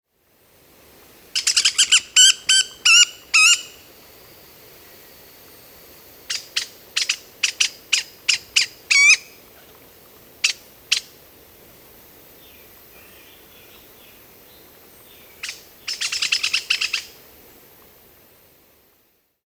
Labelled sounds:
Saffron Toucanet (Pteroglossus bailloni)
- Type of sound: alarm call, call, song
- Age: adult
- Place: Engenheiro Paulo de Frontin, Rio de Janeiro, Brazil
- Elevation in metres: 440
- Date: 2020-02-24 10:30